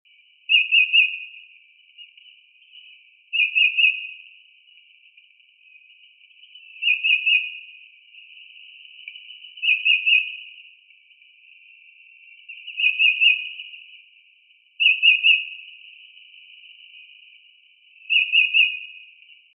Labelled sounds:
Green Shrike-Vireo (Vireolanius pulchellus)
- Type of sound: call
- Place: Pipeline Road, Colon, Panama
- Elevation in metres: 100
- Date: 2005-06-23